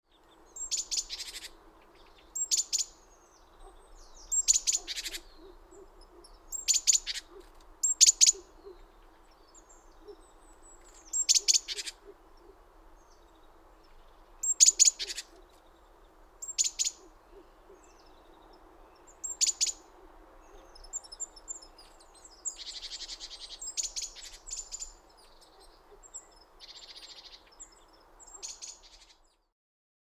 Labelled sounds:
Great Tit (Parus major)
- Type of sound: call
- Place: Gmina Lipowiec Kościelny, mławski, mazowieckie, Poland
- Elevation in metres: 170
- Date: 2017-03-08 06:30